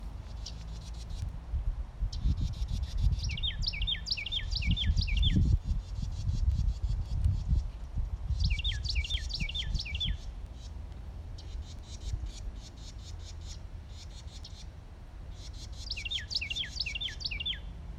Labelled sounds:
Carolina Wren (Thryothorus ludovicianus)
- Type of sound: alarm call
- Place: Municipal (Langan) Park, Mobile County, Alabama, United States
- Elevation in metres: 20
- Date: 2021-11-13 09:30